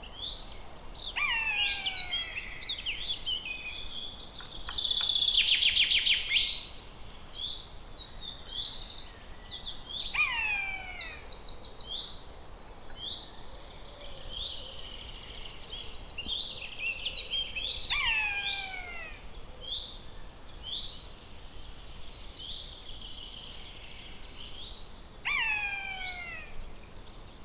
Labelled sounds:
Common Buzzard (Buteo buteo)
- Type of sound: call